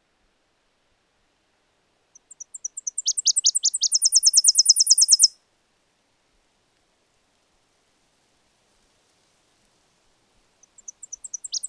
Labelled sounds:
Tennessee Warbler (Leiothlypis peregrina)
- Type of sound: song